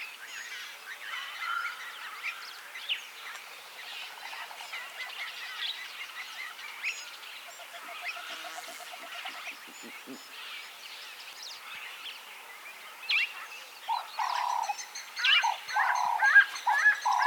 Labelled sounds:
Augur Buzzard (Buteo augur)
- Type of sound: song